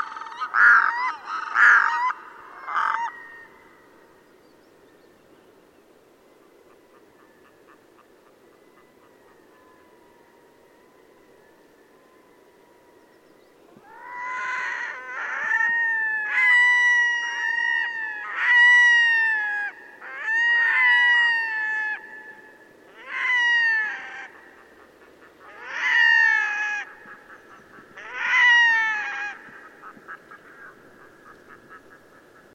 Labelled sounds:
Red-throated Loon (Gavia stellata)